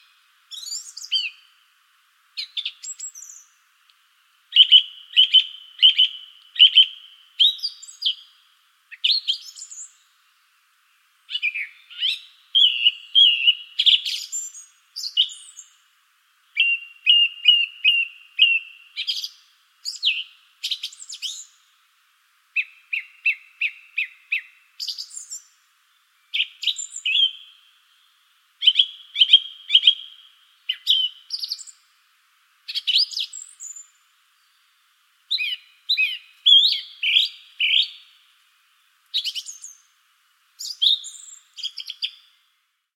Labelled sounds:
Song Thrush (Turdus philomelos)
- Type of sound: song